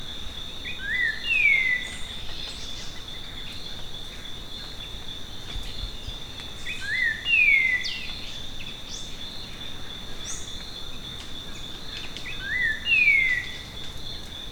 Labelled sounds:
Slate-colored Grosbeak (Saltator grossus)
- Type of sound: song
- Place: Cachuela Esperanza, Beni, BO, Bolivia
- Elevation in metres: 150
- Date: 2005-10-09 08:30
- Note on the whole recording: track T79. Habitat: Interior of logged high stature forest. Weather: Clear; humid. Perch height: 30m. Distance to observer: 40m. Id-ed by: Voice. Sex of main vocalizer: ?. Number vocalizing: 1